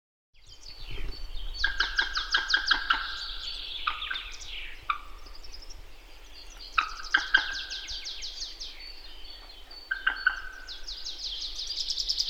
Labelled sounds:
White-tailed Eagle (Haliaeetus albicilla)
- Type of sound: alarm call, flight call
- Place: Gmina Stupsk, Powiat ciechanowski, Mazowieckie, Poland
- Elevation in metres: 130
- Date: 2020-04-05 12:00